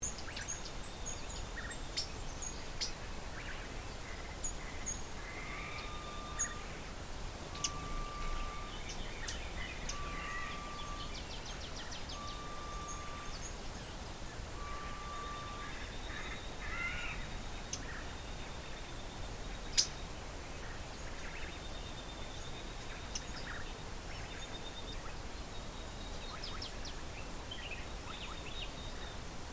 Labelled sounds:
Green-breasted Bushshrike (Malaconotus gladiator)
- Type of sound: song
- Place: Bamessing, Mezam, Northwest, Cameroon
- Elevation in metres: 2125
- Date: 2014-12-09 07:03
- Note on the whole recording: Recording was manipulated. I cut off 60 s after first song and 10 s before the last one. Bird was recorded with SongMeter 3 automatic recorder (Wildlife Acuostics) set up for the whole day recording (48 kHz/16bit). During recording bird was observed and photographed by other team members (Paweł Podkowa, Paweł Szymański, Michał Budka) who were close to the recorder. Song consist of few, repeated 1.1 s whistles of 1.1 kHz frequency, separated by 1.1 s gaps. Series consist of 5-1 whistles. The bird flew from the bottom of forested slope, and sang from a tree on the top of the hill